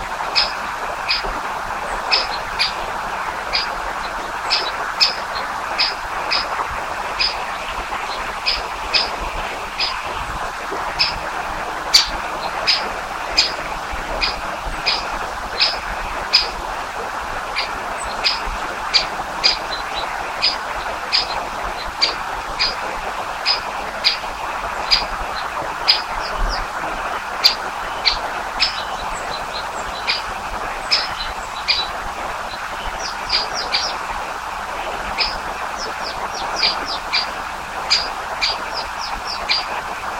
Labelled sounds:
Great Spotted Woodpecker (Dendrocopos major)
- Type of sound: call